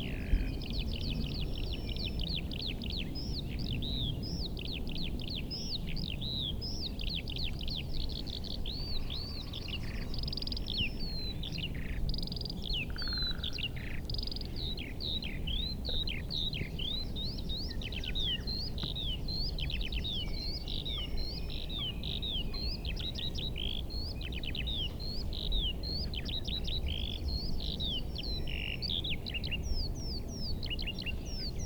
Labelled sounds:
Eurasian Skylark (Alauda arvensis)
- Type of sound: song